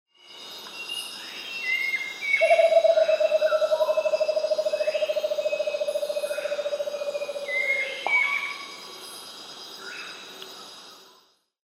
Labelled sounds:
Marbled Frogmouth (Podargus ocellatus)
- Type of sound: Song
- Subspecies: ocellatus
- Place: Right May (Abei) River, East Sepik Province, Papua New Guinea
- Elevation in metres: 80
- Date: 2017-12-01 05:50